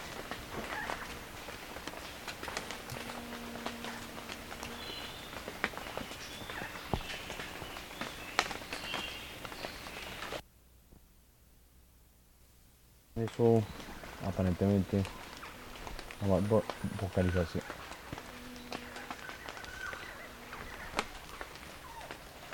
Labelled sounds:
Crested Quetzal (Pharomachrus antisianus)